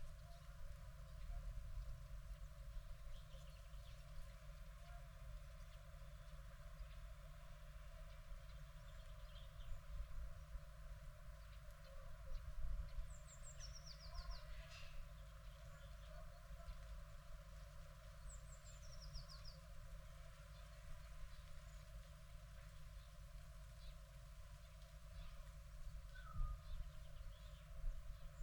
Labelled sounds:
Eurasian Blue Tit (Cyanistes caeruleus)